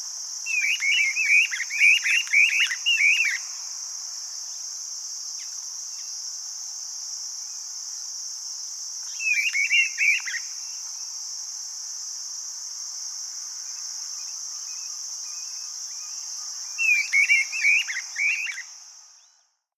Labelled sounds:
Streamer-tailed Tyrant (Gubernetes yetapa)
- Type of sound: song